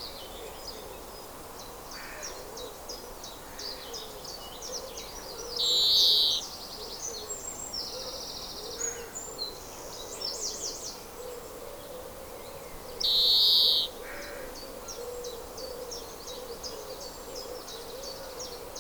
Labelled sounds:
European Greenfinch (Chloris chloris)
- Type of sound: song